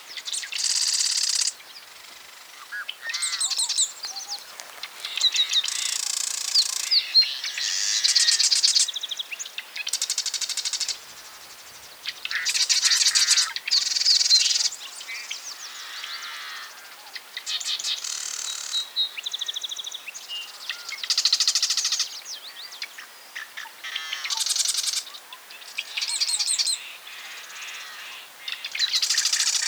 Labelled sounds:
Marsh Wren (Cistothorus palustris)
- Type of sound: song
- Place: Wood River Wetlands, Klamath County, Oregon, United States
- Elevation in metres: 1300
- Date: 2021-05-31 12:36